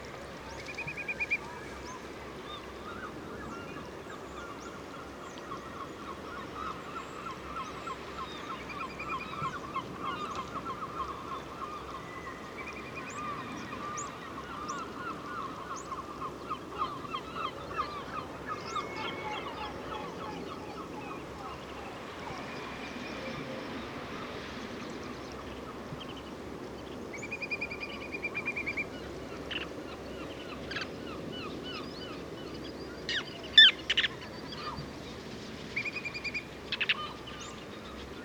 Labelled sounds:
Eurasian Whimbrel (Numenius phaeopus)
- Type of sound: flight call
- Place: Île-de-Sein, Finistère, Bretagne, France
- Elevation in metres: 0
- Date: 2020-08-31 07:00